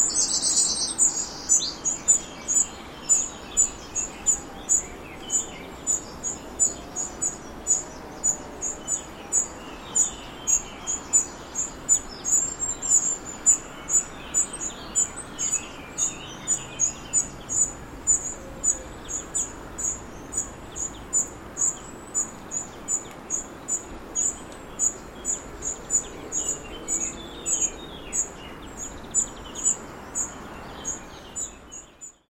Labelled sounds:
Common Firecrest (Regulus ignicapilla)
- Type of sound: call